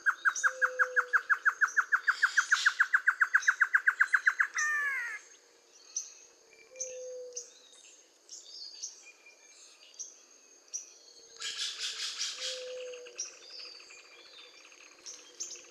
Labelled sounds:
Great Antshrike (Taraba major)
- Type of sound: song